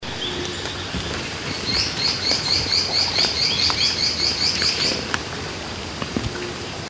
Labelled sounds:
Azara's Spinetail (Synallaxis azarae)
- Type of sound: alarm call
- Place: Jujuy: PN Calilegua, Argentina
- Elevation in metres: 1500
- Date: 2000-01-30 18:00
- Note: Tape ref. (B 185)